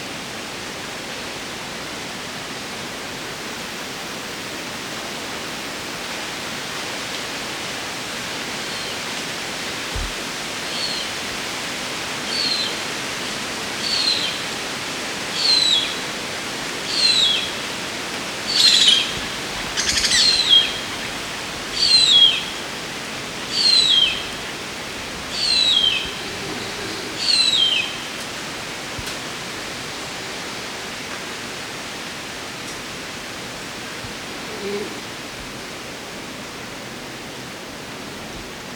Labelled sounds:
Harpy Eagle (Harpia harpyja)
- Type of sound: call
- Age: juvenile
- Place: Quebrada Tigre, Panama
- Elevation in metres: 60
- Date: 2022-02-27 11:50
- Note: Juvenile calling from nest